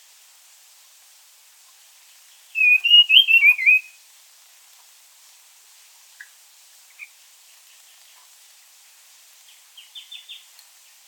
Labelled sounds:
Rufous-throated Fulvetta (Schoeniparus rufogularis)
- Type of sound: song
- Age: adult
- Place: Phu Suan Sai (Na Haeo) National Park, Thailand
- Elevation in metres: 1000
- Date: 2022-12-01 17:00